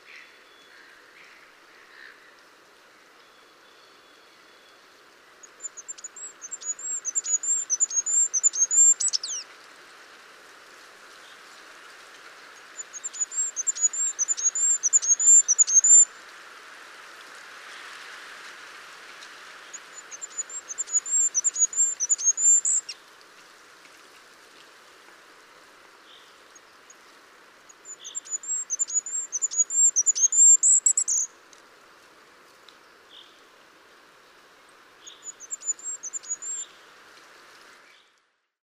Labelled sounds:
Goldcrest (Regulus regulus)
- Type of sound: song